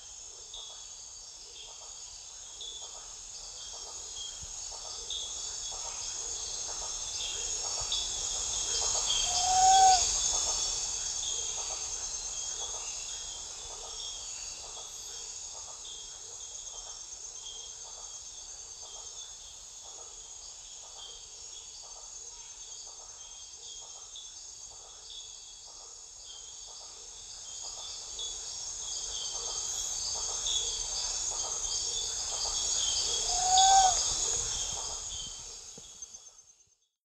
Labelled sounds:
Choco Screech Owl (Megascops centralis)
- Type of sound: song
- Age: adult
- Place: Gamba, Provincia de Puntarenas, Costa Rica
- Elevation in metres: 110
- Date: 2022-04-10 18:30